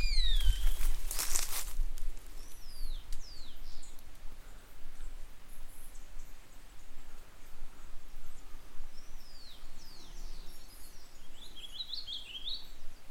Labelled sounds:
Brown-capped Vireo (Vireo leucophrys)
- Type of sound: song
- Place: San Andrés de Cuerquía, Antioquia, Colombia
- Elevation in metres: 2600
- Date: 2016-04-20 05:00
- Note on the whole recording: A single individual was foraging at forest edge in a miconia sp scrub. The place is a small forest fragment between the towns of Toledo and San Jose de la Montaña. The landscape is highly fragmented and secondary vegetation on the fragments is the most important habitat for many forest birds